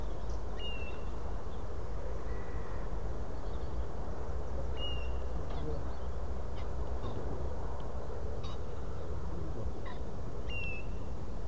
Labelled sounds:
European Golden Plover (Pluvialis apricaria)
- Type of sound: flight call, nocturnal flight call
- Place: Hunmanby Gap, North Yorkshire, England, United Kingdom
- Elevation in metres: 50
- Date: 2021-09-10 08:00